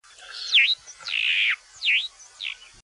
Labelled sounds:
Long-tailed Meadowlark (Leistes loyca)
- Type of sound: song
- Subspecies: catamarcana
- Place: La Poma, Salta, Argentina
- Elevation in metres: 3000
- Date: 2005-10-23 08:30
- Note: Song of flying male, group in irrigated alfalfa field